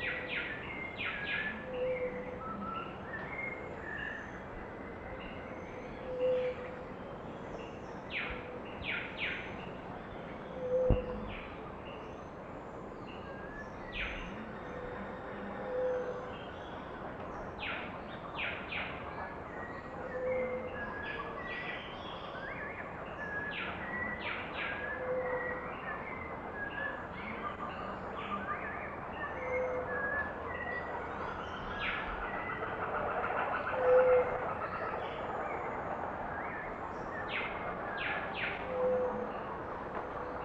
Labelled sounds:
Grey-fronted Dove (Leptotila rufaxilla)
- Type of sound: song